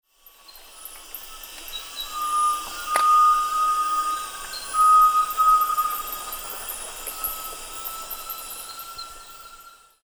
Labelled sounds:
Great Tinamou (Tinamus major)
- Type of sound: canto
- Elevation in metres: 90
- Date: 2018-07-04 19:00